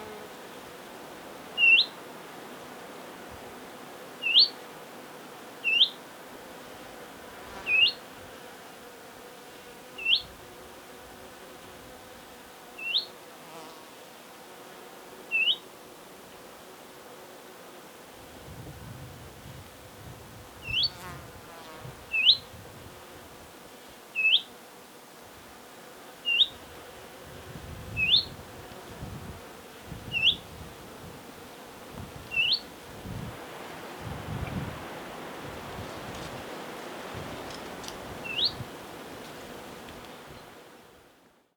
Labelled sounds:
Willow Warbler (Phylloscopus trochilus)
- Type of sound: call